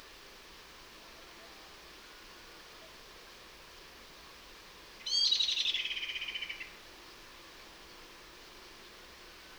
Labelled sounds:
Common Blackbird (Turdus merula)
- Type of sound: alarm call
- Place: Copper Lane, Meath, County Meath, Ireland
- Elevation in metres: 90
- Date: 2024-03-04 06:30
- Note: Dawn